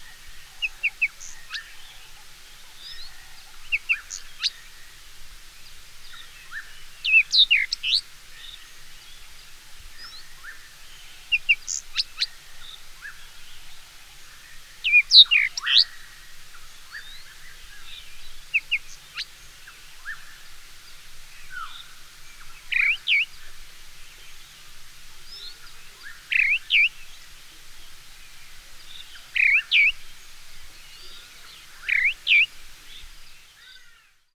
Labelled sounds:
Groundscraper Thrush (Turdus litsitsirupa)
- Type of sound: song